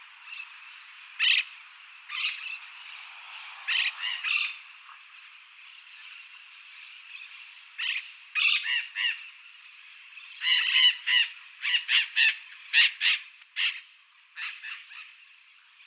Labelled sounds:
Slender-billed Parakeet (Enicognathus leptorhynchus)
- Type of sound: call
- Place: Los Muermos, Llanquihue, X Región, Chile
- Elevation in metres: 100
- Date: 2015-04-23 15:00